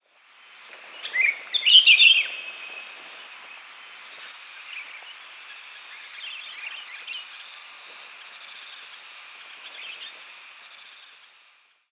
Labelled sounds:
Sooty-headed Bulbul (Pycnonotus aurigaster)
- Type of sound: song, subsong
- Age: adult
- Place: Gunung Ambang, Sulawesi, Indonesia
- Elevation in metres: 1300
- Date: 2023-07-27 14:39